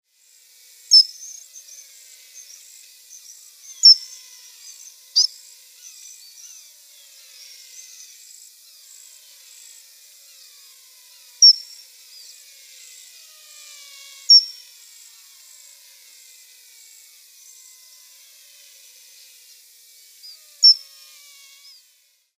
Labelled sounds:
Least Grebe (Tachybaptus dominicus)
- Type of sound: call
- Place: Retiro Sapucai-Estero Guayaqui, Caaguazu, Paraguay
- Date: 2002-11-16